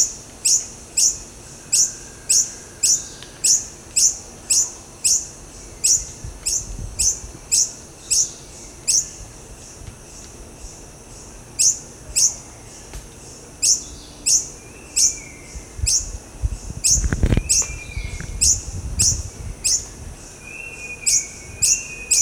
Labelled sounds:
Long-billed Hermit (Phaethornis longirostris)
- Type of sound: song